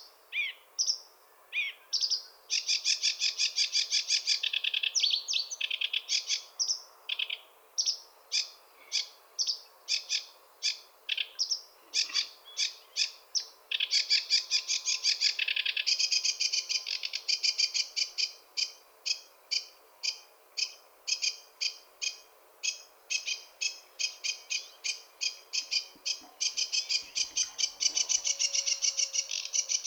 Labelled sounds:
Sedge Warbler (Acrocephalus schoenobaenus)
- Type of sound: song